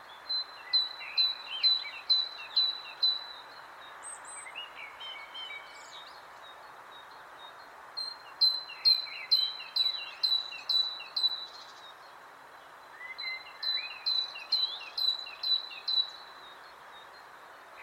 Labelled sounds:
Great Tit (Parus major)